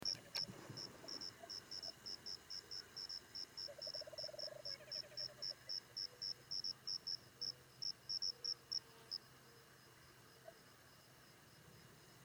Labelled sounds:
Lesser Nighthawk (Chordeiles acutipennis)
- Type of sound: flight call
- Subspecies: texensis
- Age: adult
- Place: Whitewater Draw WA, near McNeal, Cochise Co, Arizona, United States
- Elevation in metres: 1200
- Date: 2020-04-29 19:02
- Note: calling between two birds flying together, relatively low, but still about 10 m up, including some song-like vocalizations (which are usually given perched), interaction calls, and some single 'pup' notes, e.g., after 0:01 and 0:10; fragment at the start and low volume throughout